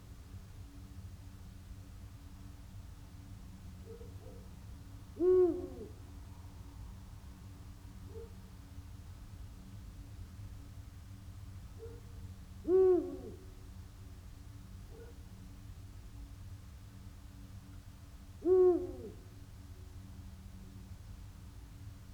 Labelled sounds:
Eurasian Eagle-Owl (Bubo bubo)
- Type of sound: song